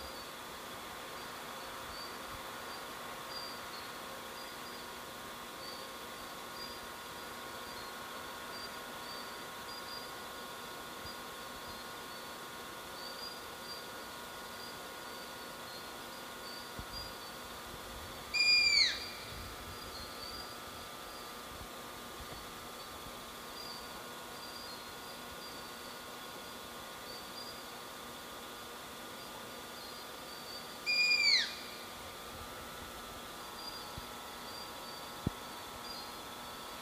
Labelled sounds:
Striped Owl (Pseudoscops clamator)
- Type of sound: CALL